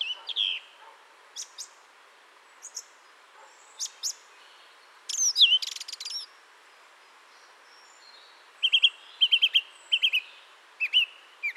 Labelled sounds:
Song Thrush (Turdus philomelos)
- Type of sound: song